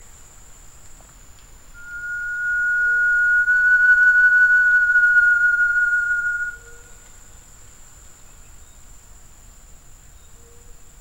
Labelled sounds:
Brazilian Tinamou (Crypturellus strigulosus)
- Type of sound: song
- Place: Carajás, Airport area, Pará, Brazil
- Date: 2005-01-09 17:00
- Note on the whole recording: ID certainty 100%. (Archiv. tape 351 side A track 11 seq. B)